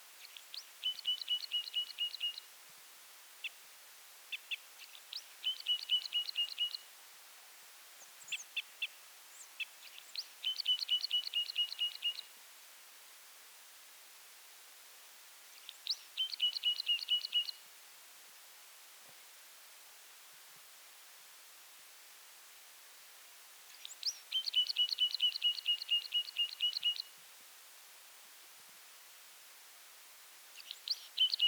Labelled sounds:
Red Crossbill (Loxia curvirostra)
- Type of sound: alarm call, call, song
- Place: Bellefontaine, Jura, Bourgogne-Franche-Comté, France
- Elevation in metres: 1200
- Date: 2021-01-01 08:00